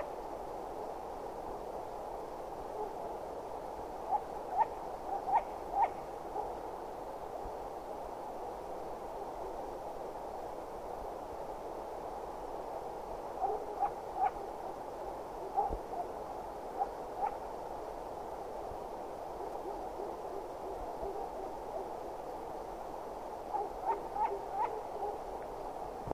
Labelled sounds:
Long-eared Owl (Asio otus)
- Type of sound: call